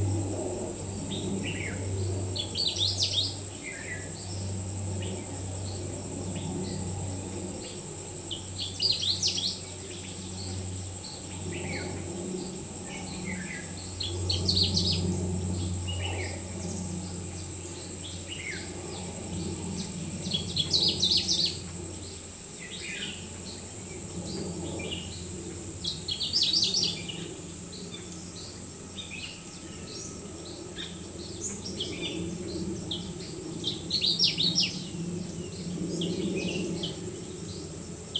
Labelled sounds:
Grey-crowned Warbler (Phylloscopus tephrocephalus)